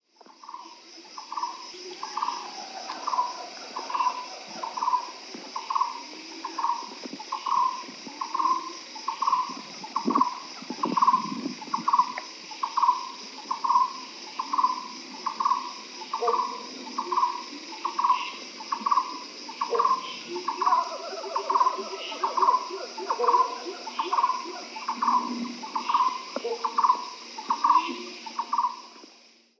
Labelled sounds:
Black-browed Barbet (Psilopogon oorti)
- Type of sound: song
- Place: The Gap, Selangor, Malaysia
- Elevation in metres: 850
- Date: 2023-05-18 09:30